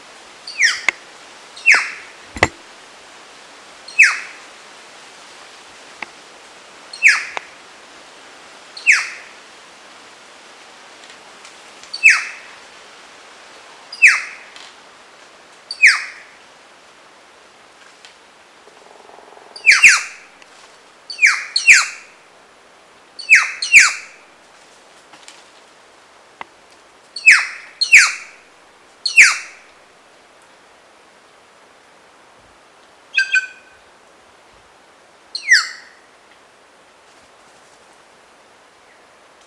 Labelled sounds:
Cayenne Jay (Cyanocorax cayanus)
- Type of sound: call, song
- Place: Sistemas de Trilhas do PPBio, Parque Nacional do Viruá, Caracaraí, Roraima, Brazil
- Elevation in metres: 80
- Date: 2018-03-20 07:30